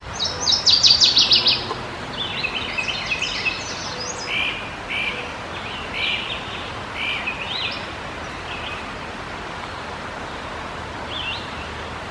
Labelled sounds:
Northern Waterthrush (Parkesia noveboracensis)
- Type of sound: call, song
- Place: East Norriton Township (near Norristown), Montgomery County, Pennsylvania, United States
- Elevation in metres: 50
- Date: 2016-05-24 10:00